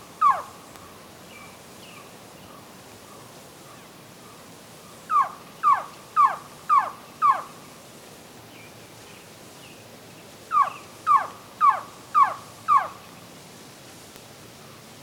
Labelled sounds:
Mountain Trogon (Trogon mexicanus)
- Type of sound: song